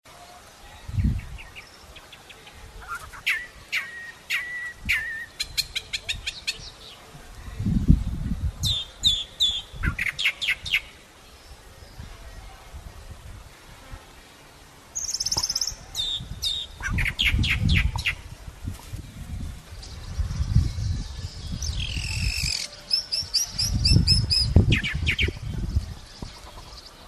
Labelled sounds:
Long-tailed Mockingbird (Mimus longicaudatus)
- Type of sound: song
- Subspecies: albogriseus
- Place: Isla Costa Rica, Archipiélago de Jambelí, El Oro, Ecuador
- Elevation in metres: 2
- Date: 2012-07-27 08:30